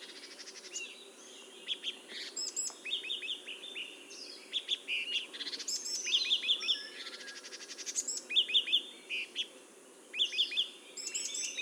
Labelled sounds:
Yellow-cheeked Tit (Machlolophus spilonotus)